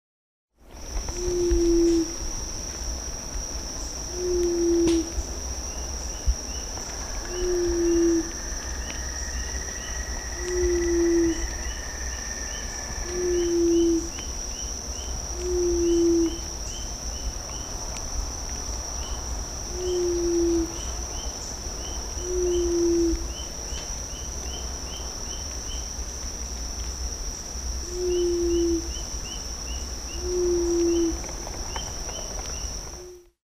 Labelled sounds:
Key West Quail-Dove (Geotrygon chrysia)
- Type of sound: song
- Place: W side of Palpite, N of Playa Larga, Zapata, Cuba
- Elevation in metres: 3
- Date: 2000-01-26